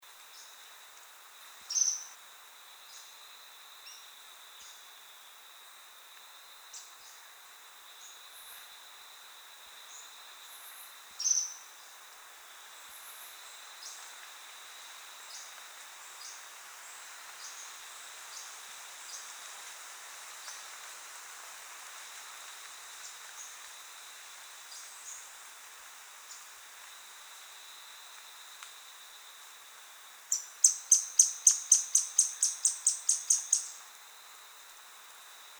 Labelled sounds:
Ochre-breasted Foliage-gleaner (Anabacerthia lichtensteini)
- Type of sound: call, song
- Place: Santa Maria Madalena, Rio de Janeiro, Brazil
- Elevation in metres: 400
- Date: 2019-04-20 07:02